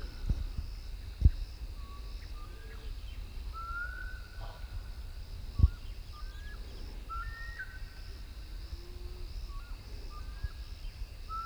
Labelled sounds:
Black Cuckoo (Cuculus clamosus)
- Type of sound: call